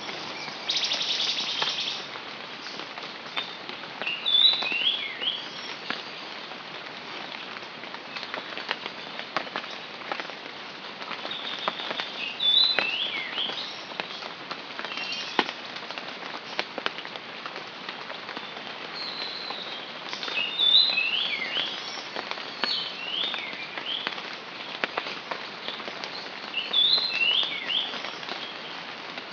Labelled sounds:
Yunnan Fulvetta (Alcippe fratercula)
- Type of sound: song
- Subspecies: fratercula
- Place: Mae Sun, Fang District, Chiang Mai, Thailand
- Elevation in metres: 1700
- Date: 2014-07-22 09:35